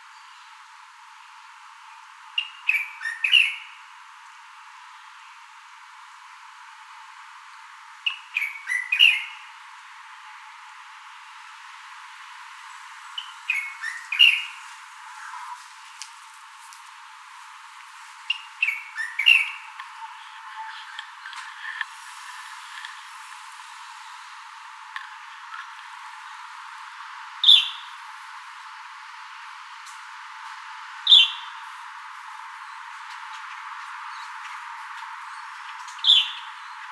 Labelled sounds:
Light-vented Bulbul (Pycnonotus sinensis)
- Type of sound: song